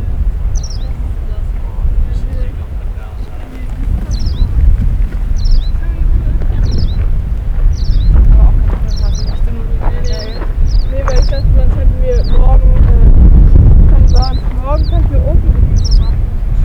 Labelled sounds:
Berthelot's Pipit (Anthus berthelotii)
- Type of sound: call